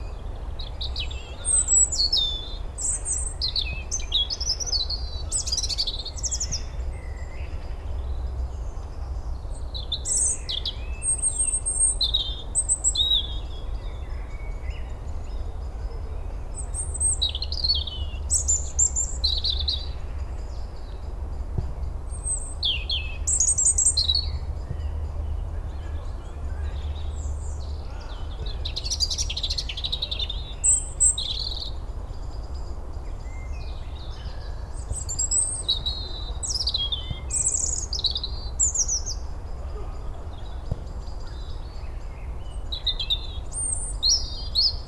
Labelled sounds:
European Robin (Erithacus rubecula)
- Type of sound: song